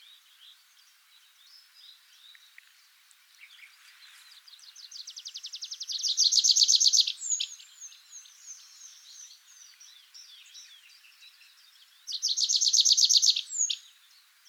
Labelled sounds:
Tree Pipit (Anthus trivialis)
- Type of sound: song